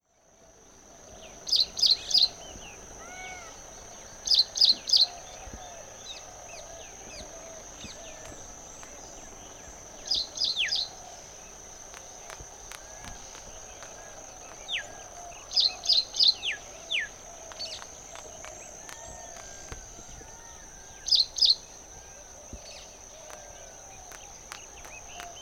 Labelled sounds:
Ashy Prinia (Prinia socialis)
- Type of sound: song
- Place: Udawalawa National Park, Sri Lanka
- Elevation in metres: 100
- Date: 2018-12-18 08:00
- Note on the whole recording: Male singing and displaying, including wing-snapping, given as chasing another bird. In trackside shrubbery and bushes, and finally flying across track. Uncertain what the raspy note at 0:33 is; possibly Plain Prinia but this not certain